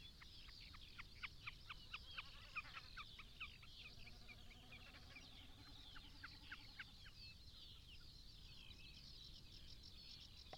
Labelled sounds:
Common Snipe (Gallinago gallinago)